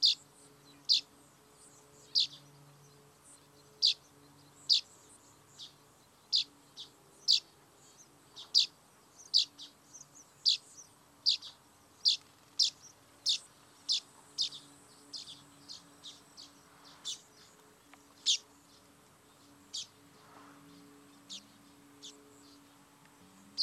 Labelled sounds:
Streaked Weaver (Ploceus manyar)
- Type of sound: call